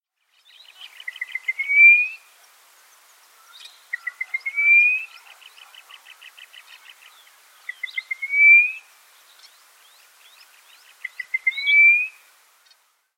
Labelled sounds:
Olive Bushshrike (Chlorophoneus olivaceus)
- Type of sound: song
- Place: Buffalo City Metropolitan Municipality (near Kayser`s Beach), Amatole, Eastern Cape, South Africa
- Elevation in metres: 30
- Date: 2021-10-19 07:01